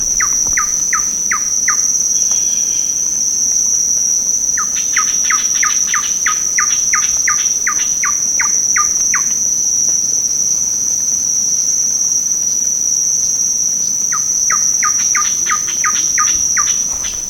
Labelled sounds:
Grey-cheeked Tit-Babbler (Mixornis flavicollis)
- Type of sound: song
- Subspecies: prillwitzi
- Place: Kangayan, Sumenep Regency, East Java, Indonesia
- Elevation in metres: 40
- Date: 2010-12-19 05:30
- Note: see remarks under XC284398